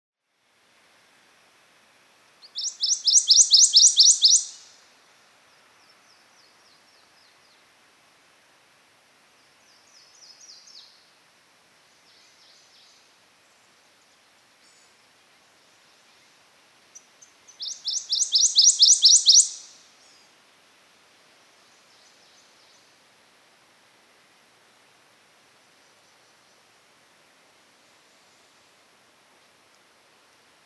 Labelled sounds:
Prothonotary Warbler (Protonotaria citrea)
- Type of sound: call, song
- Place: Heron Pond Preserve, Shawnee National Forest, Johnson County, Illinois, United States
- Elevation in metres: 120
- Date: 2015-06-08 16:14
- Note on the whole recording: in cypress swamp, sang at close range (less than 10 meters)